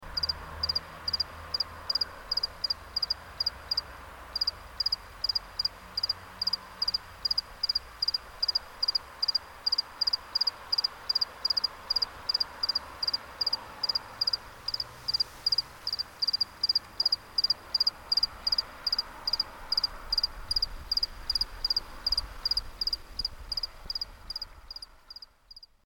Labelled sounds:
Two-spotted Cricket (Gryllus bimaculatus)
- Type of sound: song
- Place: Great Britain (near Woking), Surrey, England, United Kingdom
- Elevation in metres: 30
- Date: 2003-07-30 21:00